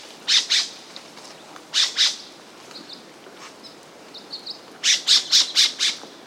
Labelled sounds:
Island Scrub Jay (Aphelocoma insularis)
- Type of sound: call
- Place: Prisoner's Harbor, Santa Cruz Island, Santa Barbara Co., California, United States
- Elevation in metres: 0
- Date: 2017-09-12 08:30
- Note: Same birds as in XC390116